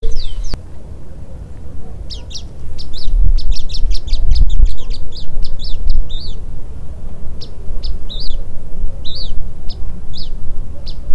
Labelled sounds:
Southern Scrub Flycatcher (Sublegatus modestus)
- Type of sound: alarm call, song
- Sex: female, male
- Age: adult, juvenile
- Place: Av. Barao Do Rio Branco (07585) (near Aparecida de Goiânia), Aparecida de Goiânia, Goiás, Brazil
- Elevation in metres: 850
- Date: 2022-05-14 09:30